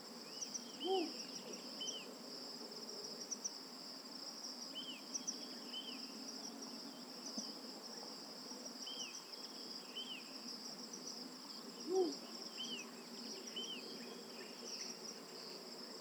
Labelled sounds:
Greyish Eagle-Owl (Bubo cinerascens)
- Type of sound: call